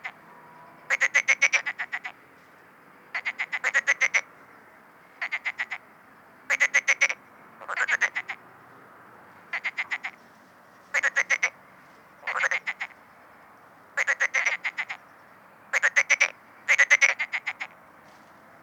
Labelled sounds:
Marsh Frog (Pelophylax ridibundus)
- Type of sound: advertisement call